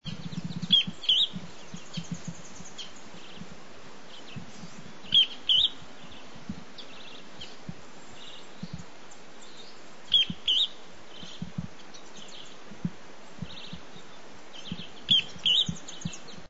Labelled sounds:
Ferruginous Antbird (Drymophila ferruginea)
- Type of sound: song
- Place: Ubatuba, SP. Fazenda Angelim, Brazil